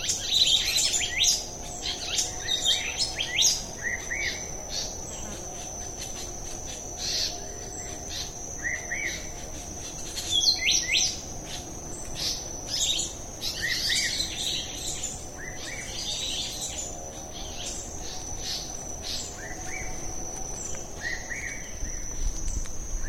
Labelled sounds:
Flores Monarch (Symposiachrus sacerdotum)